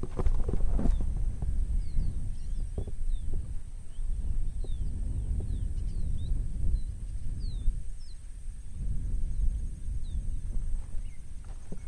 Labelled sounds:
Marsh Seedeater (Sporophila palustris)
- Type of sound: song